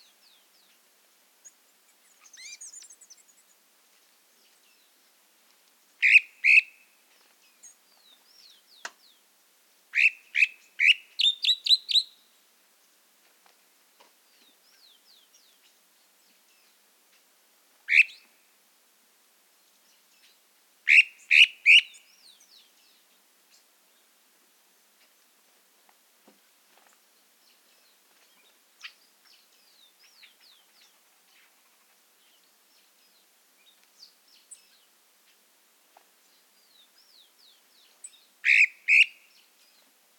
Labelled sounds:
Chalk-browed Mockingbird (Mimus saturninus)
- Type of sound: song